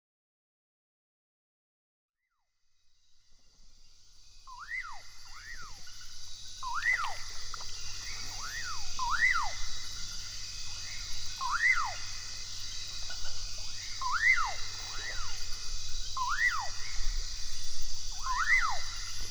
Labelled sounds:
Pauraque (Nyctidromus albicollis)
- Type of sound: song
- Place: Provincia de Sucumbíos, Ecuador
- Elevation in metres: 220
- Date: 2007-08-27 20:30
- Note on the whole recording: This soundscape was recorded using a modified SASS system, with a Sound Devices 722 using 24 bit depth. It really is a soundscape really. A paraque was calling on the dock of the oxbow lake at the La Selva Ecolodge, on the banks of the Napo river, and many birds, amphibians and insects can be heard. Most obvious is the Common Potoo in the background